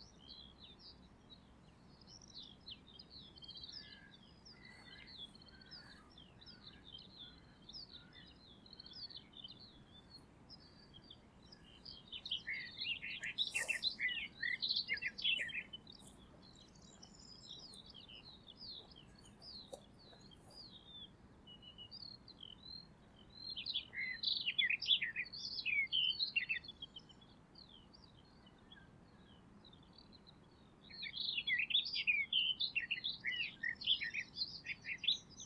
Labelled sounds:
Barred Warbler (Curruca nisoria)
- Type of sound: song